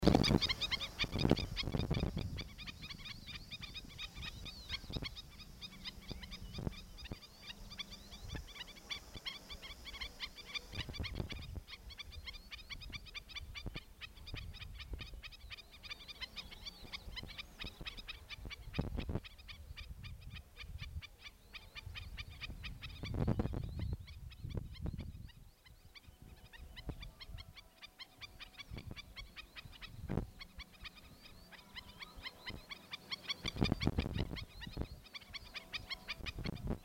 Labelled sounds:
Black-necked Stilt (Himantopus mexicanus)
- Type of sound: alarm call
- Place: Pasocaballos, Chinandega, Nicaragua
- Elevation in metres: 0
- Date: 2015-08-16 08:00